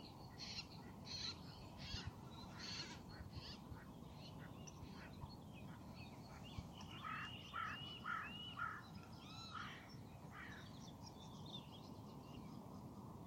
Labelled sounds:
Common Snipe (Gallinago gallinago)
- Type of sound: call